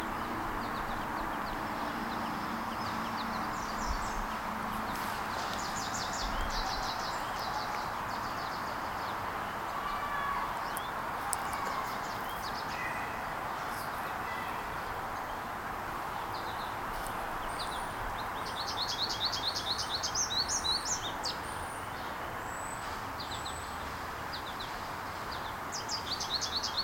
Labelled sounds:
American Goldfinch (Spinus tristis)
- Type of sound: call, song
- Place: Yard, Croton, New York, United States
- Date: 2016-05-07 11:24